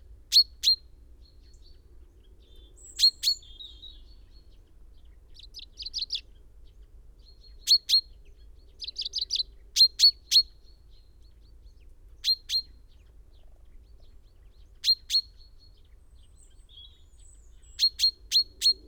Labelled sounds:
Common Chaffinch (Fringilla coelebs)